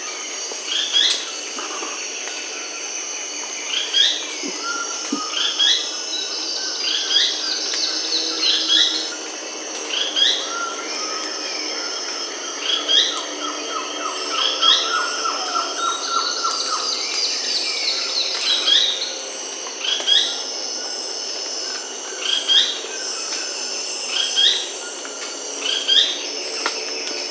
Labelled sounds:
Chestnut-throated Spinetail (Synallaxis cherriei)
- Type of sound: song
- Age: adult
- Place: Cristalino Jungle Lodge, MT, Brazil
- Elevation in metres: 260
- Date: 2018-10-04 06:35
- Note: Cacau trail